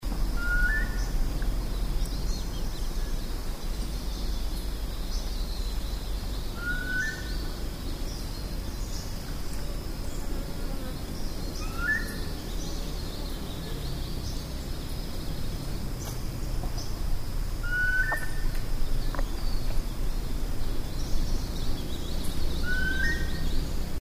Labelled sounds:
Piping Crow (Corvus typicus)
- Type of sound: call
- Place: Sulawesi, Lore Lindu, Danau Tambing, Indonesia
- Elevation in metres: 1700
- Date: 2011-08-11 08:00